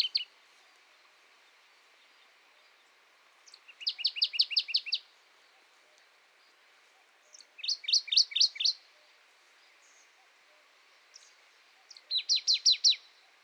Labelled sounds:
Dusky Warbler (Phylloscopus fuscatus)
- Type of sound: song